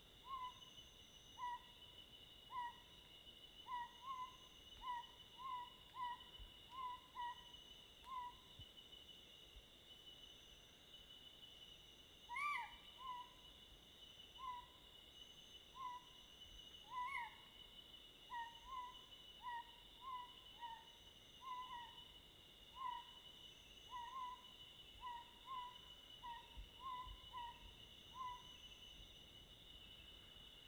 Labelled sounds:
Sao Tome Scops Owl (Otus hartlaubi)